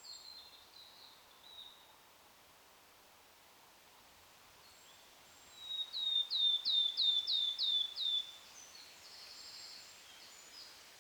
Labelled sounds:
Wood Warbler (Phylloscopus sibilatrix)
- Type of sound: song